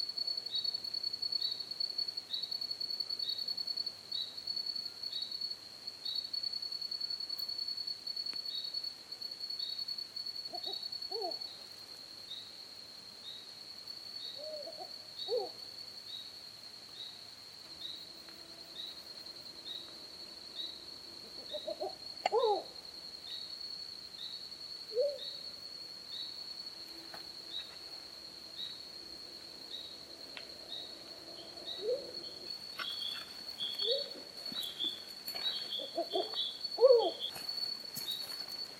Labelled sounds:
Black-banded Owl (Strix huhula)